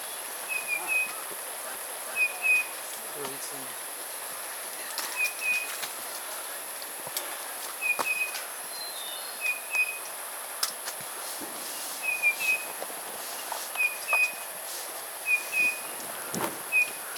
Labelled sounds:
Taiwan Bullfinch (Pyrrhula owstoni)
- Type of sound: song
- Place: Mount Sylvia, Taiwan
- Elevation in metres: 2200
- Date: 2020-06-22 11:30